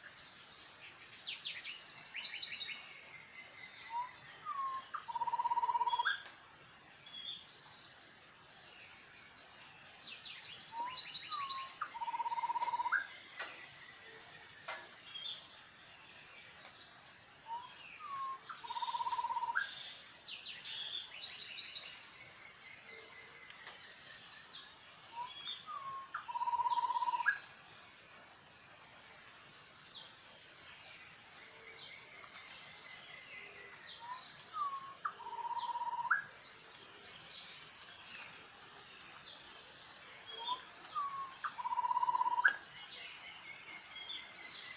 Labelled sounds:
Rufous-and-white Wren (Thryophilus rufalbus)
- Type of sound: song